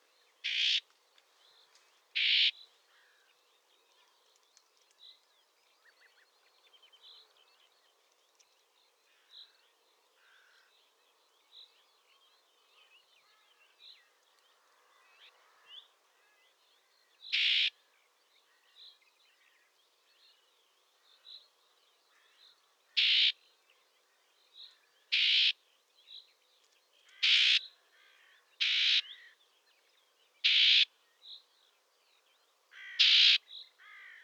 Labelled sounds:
Common Whitethroat (Curruca communis)
- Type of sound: call, "djerr"
- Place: Davron, Yvelines, Île-de-France, France
- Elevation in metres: 110
- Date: 2020-04-25 07:00